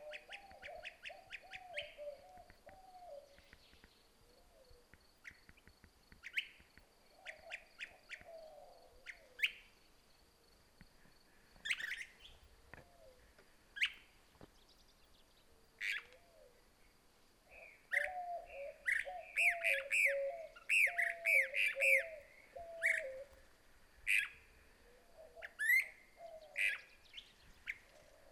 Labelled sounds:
Brown-crested Flycatcher (Myiarchus tyrannulus)
- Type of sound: call